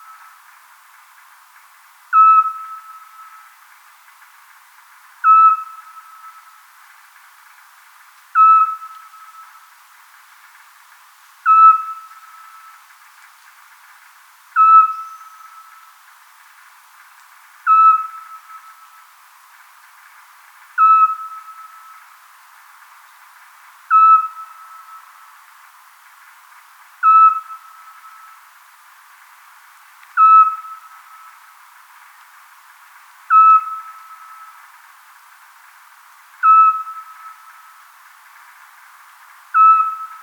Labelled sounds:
Eurasian Scops Owl (Otus scops)
- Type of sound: song